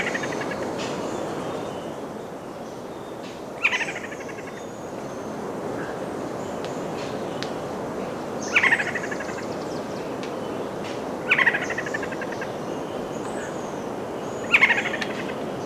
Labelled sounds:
Golden-headed Quetzal (Pharomachrus auriceps)
- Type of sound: call